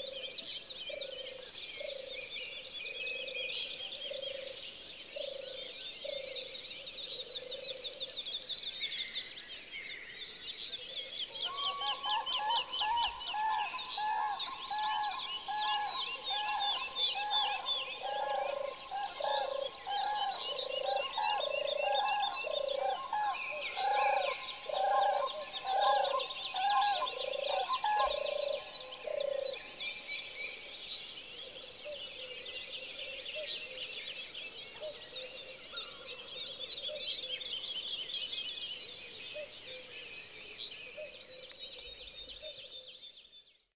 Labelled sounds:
European Turtle Dove (Streptopelia turtur)
- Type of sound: song